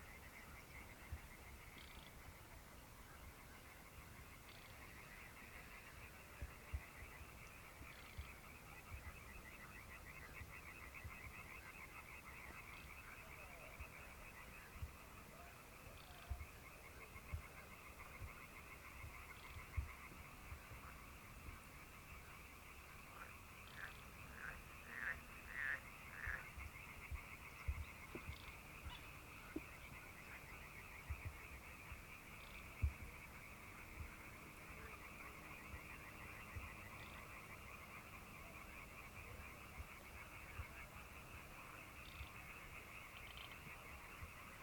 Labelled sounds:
Baillon's Crake (Zapornia pusilla)
- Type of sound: song